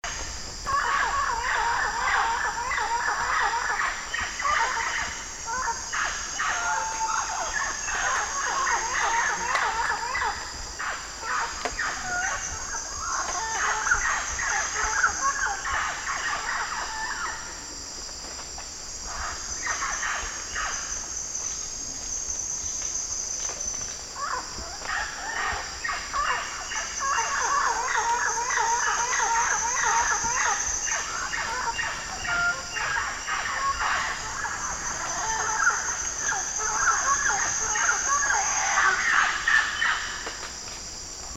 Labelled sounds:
Yellow-crowned Amazon (Amazona ochrocephala)
- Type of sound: call, song
- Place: Floresta Estadual Rio Preto-Jacundá, Machadinho d'Oeste, Rondônia, Brazil
- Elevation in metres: 80
- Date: 2014-01-31 10:00